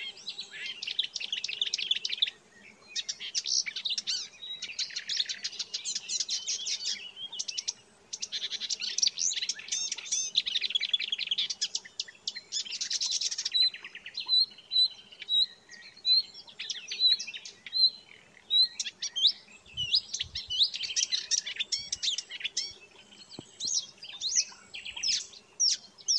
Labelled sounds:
Marsh Warbler (Acrocephalus palustris)